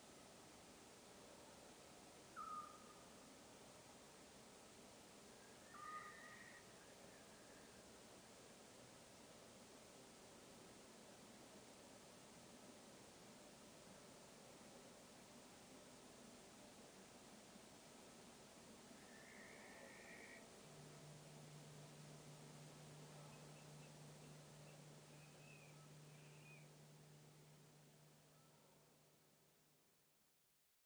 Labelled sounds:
Western Barn Owl (Tyto alba)
- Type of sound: call